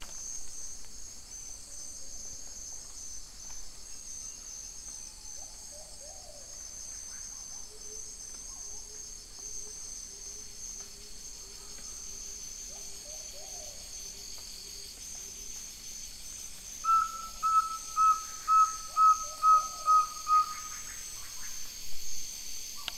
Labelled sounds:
Rusty-belted Tapaculo (Liosceles thoracicus)
- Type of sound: song
- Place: Sinchichicta 1, Orellana, Ecuador
- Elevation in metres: 220
- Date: 2014-08-03 10:00
- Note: Terra firme forest The louder bird is Liosceles thoracicus but I would like to Id the background sound. One of then I guess is Patagioena plumbea, but there is a third one